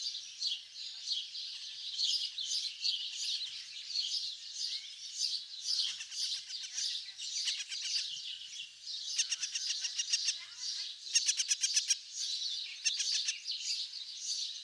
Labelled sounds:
Grey-breasted Woodpecker (Melanerpes hypopolius)
- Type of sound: begging call, call
- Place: Rojas de Cuauhtémoc, Rojas de Cuauhtémoc, Oaxaca, Mexico
- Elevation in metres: 1600
- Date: 2021-06-19 11:30